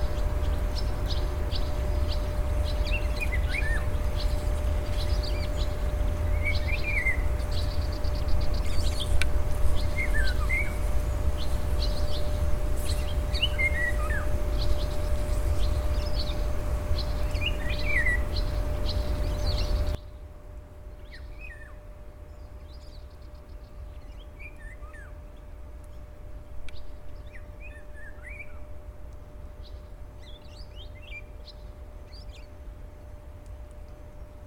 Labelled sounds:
Eurasian Golden Oriole (Oriolus oriolus)
- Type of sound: song